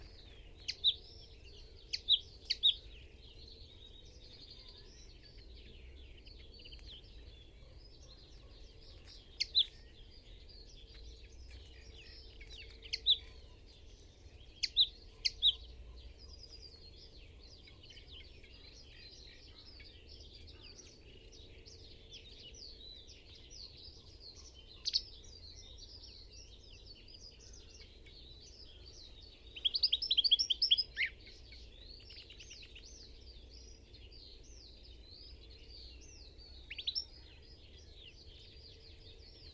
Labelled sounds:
Marsh Warbler (Acrocephalus palustris)
- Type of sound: song
- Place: Grystaviken, Enköping, Uppsala län, Sweden
- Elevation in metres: 0
- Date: 2018-06-06 05:20
- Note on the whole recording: SNR 56dB(ISO/ITU) Obs på Artportalen